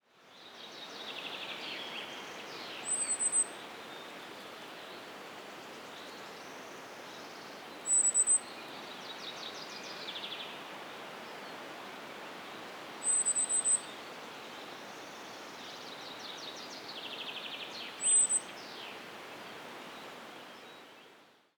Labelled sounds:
Common Firecrest (Regulus ignicapilla)
- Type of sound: call
- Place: Gmina Marciszów (near Wieściszowice), kamiennogórski, Dolnośląskie, Poland
- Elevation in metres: 550
- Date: 2021-06-04 09:23